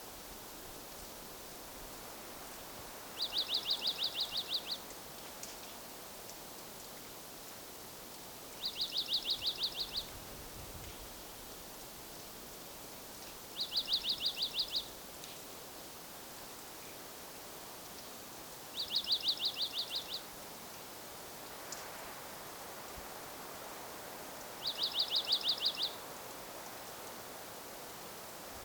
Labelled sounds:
Dark-eyed Junco (Junco hyemalis)
- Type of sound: song